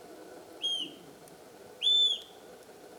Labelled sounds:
Chilean Hawk (Accipiter chilensis)
- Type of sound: begging call
- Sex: female
- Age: juvenile
- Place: La Florida (near Santiago), Santiago, Metropolitan Region, Chile
- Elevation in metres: 1100
- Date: 2020-01-29 11:00
- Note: Hembra juvenil llamando a los adultos por comida. Cuarto año de monitoreo de este nido, esta temporada solo sobrevivió un pichón (esta hembra)